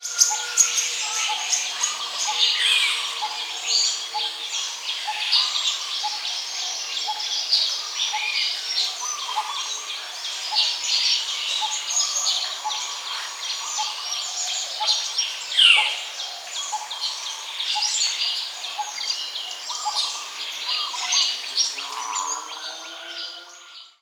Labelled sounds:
Coppersmith Barbet (Psilopogon haemacephalus)
- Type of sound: call
- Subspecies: indicus
- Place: Phnom Penh, Lvea Em, Kandal Province, Cambodia
- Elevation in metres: 10
- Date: 2019-10-28 08:00